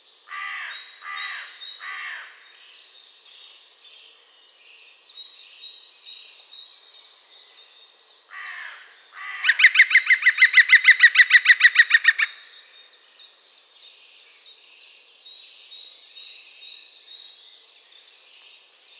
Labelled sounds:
European Green Woodpecker (Picus viridis)
- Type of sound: song